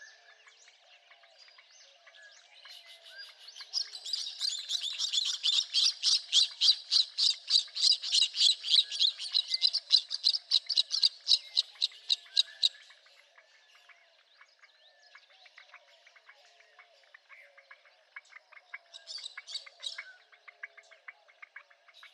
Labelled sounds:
Northern Jacana (Jacana spinosa)
- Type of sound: call